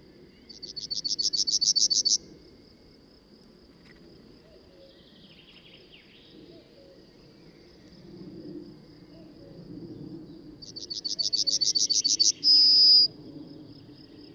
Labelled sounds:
Yellowhammer (Emberiza citrinella)
- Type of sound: song